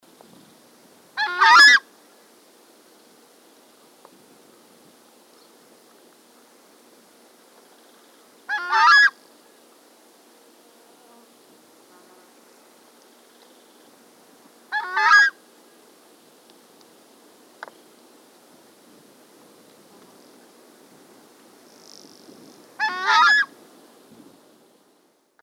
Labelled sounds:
Southern Screamer (Chauna torquata)
- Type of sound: call
- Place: Transpantaneira south of Pixaim, MT, Brazil
- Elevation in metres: 110
- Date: 2000-09-19 12:10
- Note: Campo Jofre. Two birds on the ground in a dry marsh